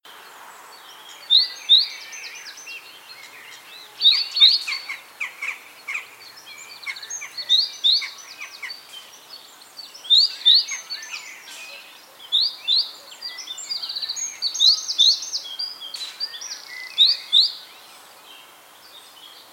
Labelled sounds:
Great Tit (Parus major)
- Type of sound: call
- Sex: male
- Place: Geel, Antwerpen, Vlaanderen, Belgium
- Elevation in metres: 20
- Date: 2020-04-07 20:10